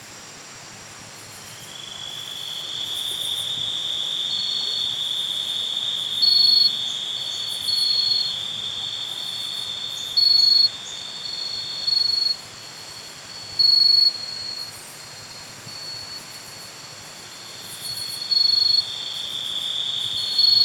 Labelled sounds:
Trellius helverseni
- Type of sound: calling song
- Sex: male
- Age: adult
- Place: Selangor, Ulu Gombak Field Study Centre, 20 km NW Kuala Lumpur, Malaysia
- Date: 1981-03-16 20:00
- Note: Filename: phhe8102.wav; tape no.: U22/81g; Temperatur geschaetzt